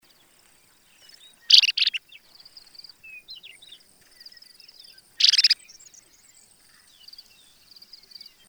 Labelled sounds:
Chestnut-collared Longspur (Calcarius ornatus)
- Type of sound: call
- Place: Lemmon Lake Road, Grand River National Grasslands, Perkins Co., South Dakota, United States
- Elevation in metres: 720
- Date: 2012-06-11 05:30